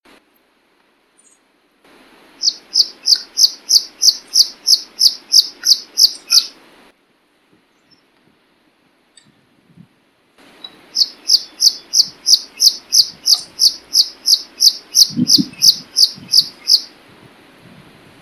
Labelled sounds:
Black-throated Prinia (Prinia atrogularis)
- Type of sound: call
- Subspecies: atrogularis
- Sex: male
- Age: adult
- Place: Zemithang, India
- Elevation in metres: 2100
- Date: 2017-09-03 11:14